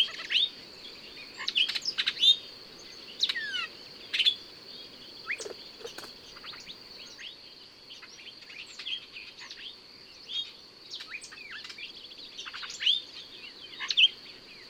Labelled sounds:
Hooded Oriole (Icterus cucullatus)
- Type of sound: dawn song